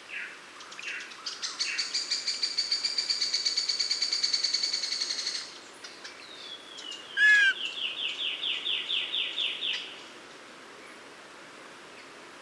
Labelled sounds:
Swainson's Flycatcher (Myiarchus swainsoni)